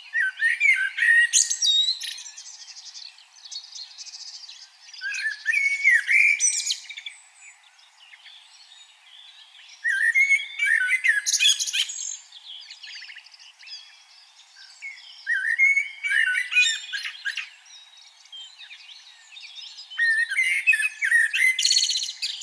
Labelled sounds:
Common Blackbird (Turdus merula)
- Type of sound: song